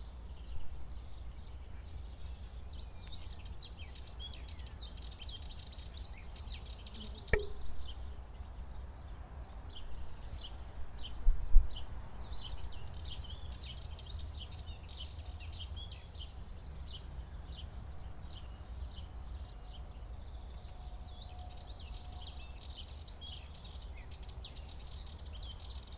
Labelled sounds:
Sardinian Warbler (Curruca melanocephala)
- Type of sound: song